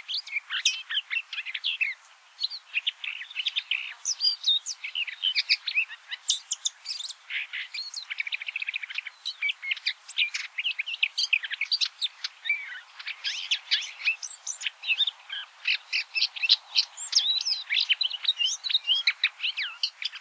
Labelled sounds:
Paddyfield Warbler (Acrocephalus agricola)
- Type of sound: subsong